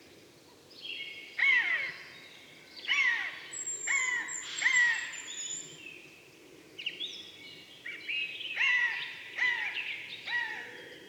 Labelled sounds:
Hazel Grouse (Tetrastes bonasia)
- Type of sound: song
- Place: Grande-Rivière Château, Jura, Bourgogne-Franche-Comté, France
- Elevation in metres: 1100
- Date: 2021-04-05 07:00